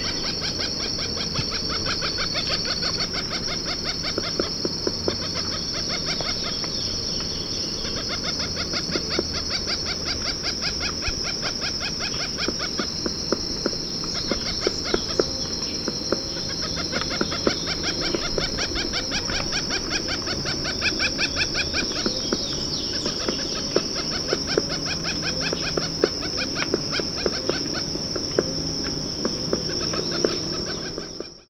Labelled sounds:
Guayaquil Woodpecker (Campephilus gayaquilensis)